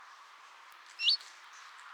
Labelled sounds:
Willow Warbler (Phylloscopus trochilus)
- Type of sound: call, flight call
- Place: Leucate, Aude, Languedoc-Roussillon, France
- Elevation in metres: 40
- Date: 2021-05-12 07:00